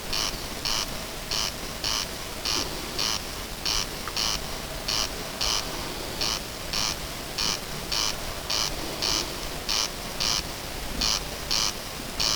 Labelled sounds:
Corn Crake (Crex crex)
- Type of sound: song
- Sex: male
- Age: adult
- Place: Zealand (near Rørvig), Odsherred Municipality, Region Zealand, Denmark
- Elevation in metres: 0
- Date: 2021-06-26 00:10